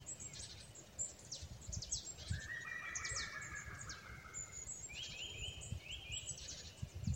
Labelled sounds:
European Green Woodpecker (Picus viridis)
- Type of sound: song
- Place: Klokočevik, Općina Garčin, Brodsko-posavska županija, Croatia
- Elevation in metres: 150
- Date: 2021-01-29 09:00